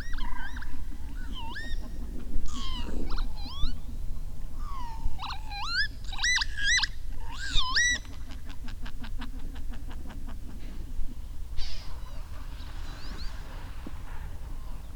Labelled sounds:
Northern Lapwing (Vanellus vanellus)
- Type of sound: song